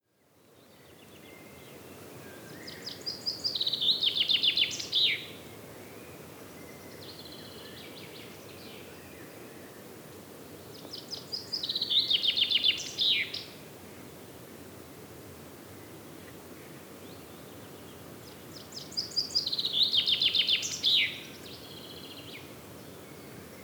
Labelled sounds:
Common Chaffinch (Fringilla coelebs)
- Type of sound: call, song
- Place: Naturpark Stromberg-Heuchelberg, Baden-Württemberg, Germany
- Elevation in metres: 400
- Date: 2020-04-14 15:45
- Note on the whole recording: Unattended recording from frequently used forest track in mixed forest. High-pass filter 75 Hz 48 dB, 400 Hz 6 dB, Volume +10 dB. Extract of XC606122. Equipment: Sony PCM-D100. Not exact location